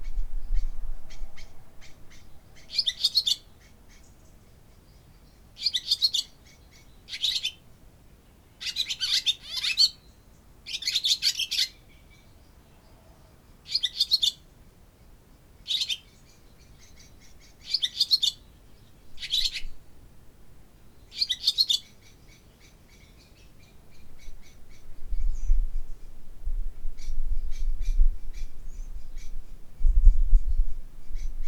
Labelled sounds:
Barn Swallow (Hirundo rustica)
- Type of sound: call